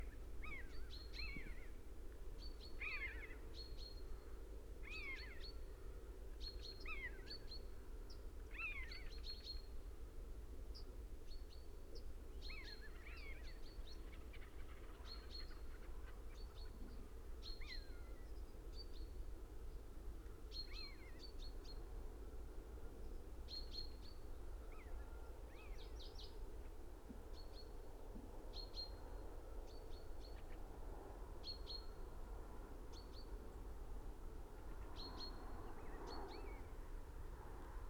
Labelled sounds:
Common Buzzard (Buteo buteo)
- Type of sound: call, flight call
- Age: adult
- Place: Ryedale Disrict, (near Helperthorpe), North Yorkshire, England, United Kingdom
- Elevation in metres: 80
- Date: 2021-01-26 09:03
- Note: Buzzard call ... dpa 4060s in parabolic to MixPre3 ... not edited ... background noise